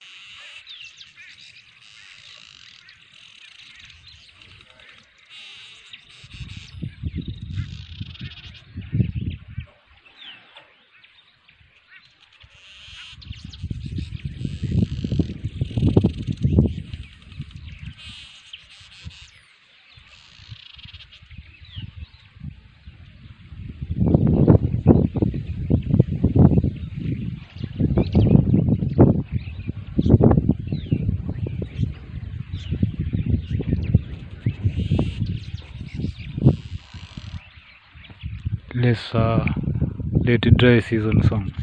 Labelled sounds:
Vitelline Masked Weaver (Ploceus vitellinus)
- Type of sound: song
- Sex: male, uncertain
- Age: adult
- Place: kilima safari camp, amboseli, Kenya
- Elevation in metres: 1100
- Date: 2020-11-06 12:52
- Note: a male seen singing while foraging